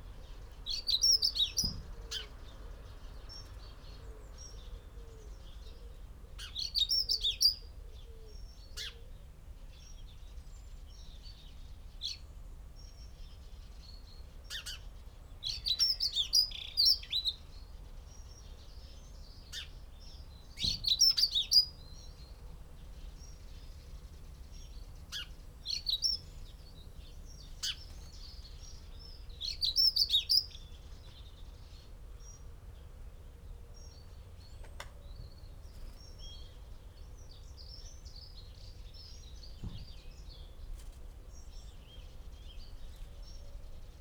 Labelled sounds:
Dunnock (Prunella modularis)
- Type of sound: song